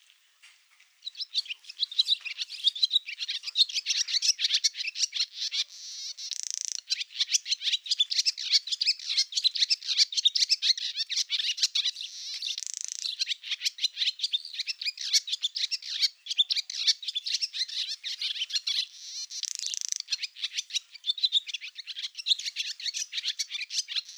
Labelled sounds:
Barn Swallow (Hirundo rustica)
- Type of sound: song
- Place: Arrondissement de Prades (near Arboussols), Pyrénées-Orientales, Occitanie, Arboussols centre, France
- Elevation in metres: 550
- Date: 2022-05-10 12:21